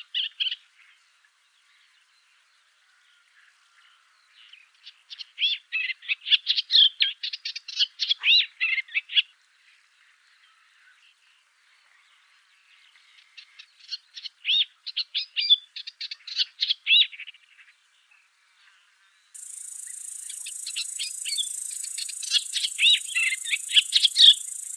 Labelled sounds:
Eastern Olivaceous Warbler (Iduna pallida)
- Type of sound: song